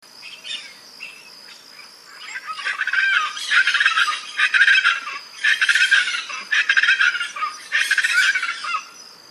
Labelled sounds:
Rufous-bellied Chachalaca (Ortalis wagleri)
- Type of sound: song
- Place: San Francisco, Nayarit, Mexico
- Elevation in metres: 10
- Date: 1998-03-12